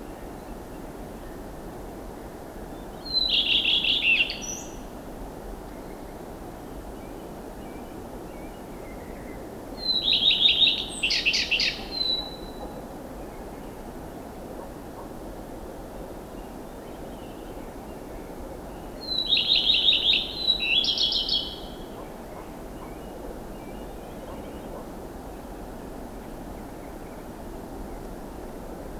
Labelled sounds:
Common Redstart (Phoenicurus phoenicurus)
- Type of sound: song